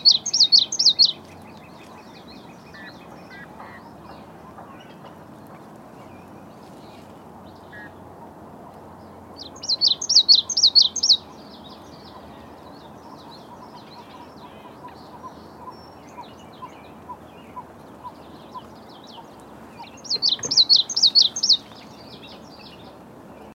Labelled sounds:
Common Yellowthroat (Geothlypis trichas)
- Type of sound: song